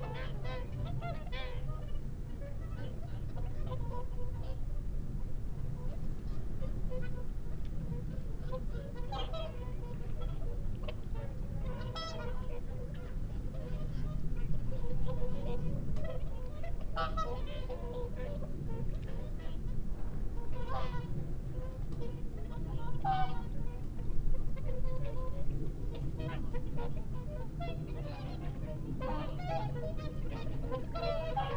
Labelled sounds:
Whooper Swan (Cygnus cygnus)